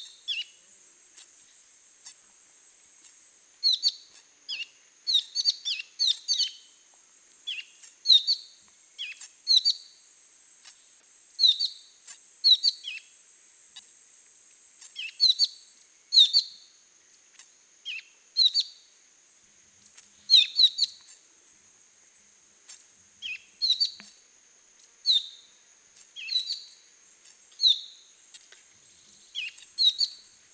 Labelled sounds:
Red-billed Pied Tanager (Lamprospiza melanoleuca)